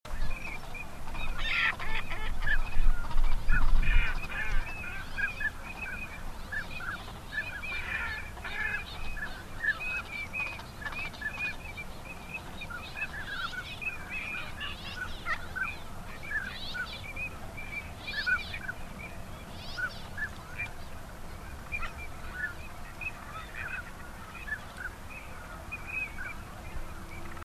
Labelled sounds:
Northern Pintail (Anas acuta)
- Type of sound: song
- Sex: male
- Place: Prime Hook, DE, United States
- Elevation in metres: 0
- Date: 2012-02-16 09:25